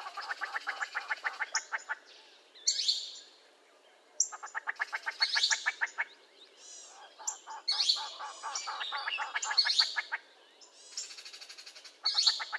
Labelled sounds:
Elegant Trogon (Trogon elegans)